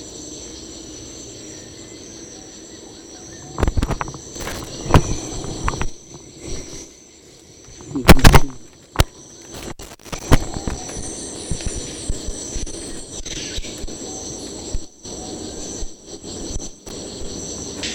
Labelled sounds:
Band-tailed Barbthroat (Threnetes ruckeri)
- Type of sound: song